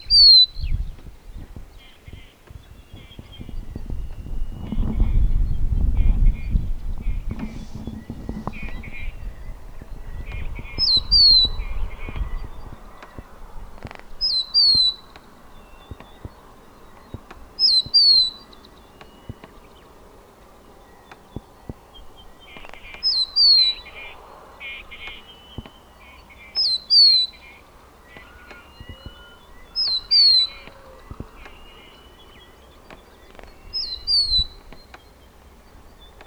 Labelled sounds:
Rufous-naped Lark (Mirafra africana)
- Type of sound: call